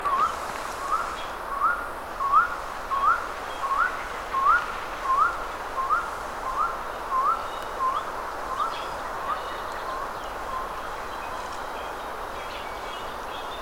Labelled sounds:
Long-tailed Wood Partridge (Dendrortyx macroura)
- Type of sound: song
- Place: Cerro San Felipe (La Cumbre), Oaxaca 2600 -, Mexico
- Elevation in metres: 2800
- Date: 2001-03-21 06:30